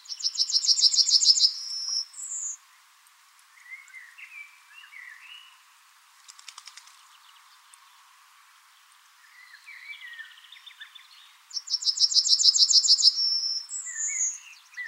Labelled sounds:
Yellowhammer (Emberiza citrinella)
- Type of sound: song